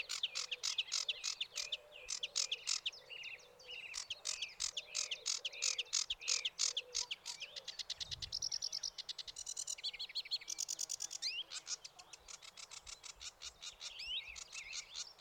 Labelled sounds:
Sedge Warbler (Acrocephalus schoenobaenus)
- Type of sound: song